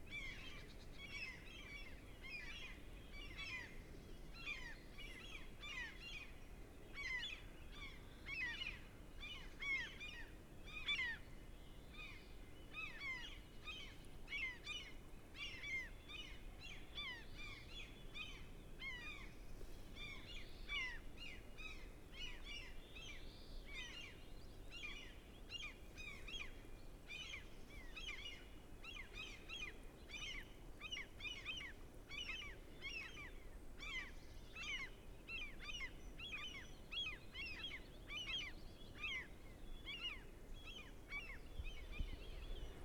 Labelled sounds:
Common Gull (Larus canus)
- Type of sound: flight call